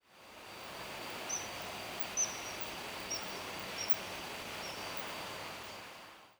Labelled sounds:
Common Kingfisher (Alcedo atthis)
- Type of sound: nocturnal flight call
- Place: Baix Ebre (near L'Ametlla de Mar), Tarragona, Catalunya, Spain
- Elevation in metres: 20
- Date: 2023-09-20 23:42